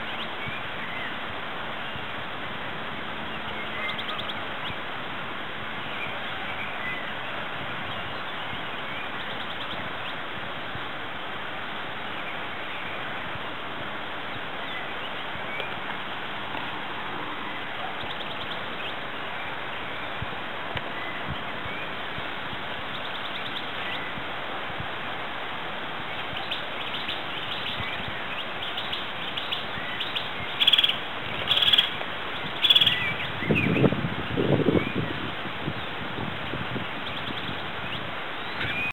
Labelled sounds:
Hoffmann's Woodpecker (Melanerpes hoffmannii)
- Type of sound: song
- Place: Los Alpes, Coronado, San Jose, Costa Rica
- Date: 2007-03-29 7:00